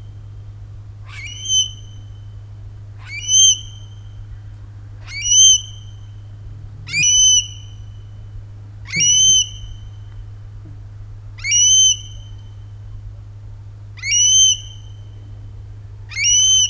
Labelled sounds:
Eurasian Stone-curlew (Burhinus oedicnemus)
- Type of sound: call